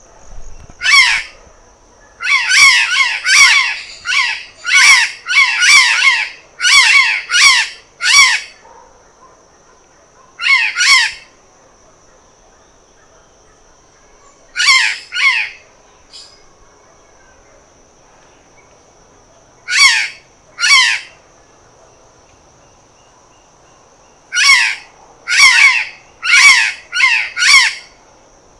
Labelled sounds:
Azure Jay (Cyanocorax caeruleus)
- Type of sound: call
- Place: Campeche, Florianópolis, Santa Catarina state, Brazil
- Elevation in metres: 300
- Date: 2015-12-29 16:00